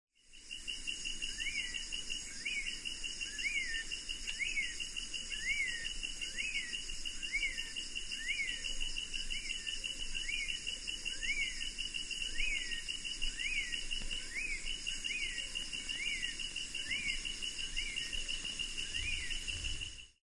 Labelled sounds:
Slender-billed Greenbul (Stelgidillas gracilirostris)
- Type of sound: call
- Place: Abrafo Forest, Ghana
- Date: 2022-03-23 17:00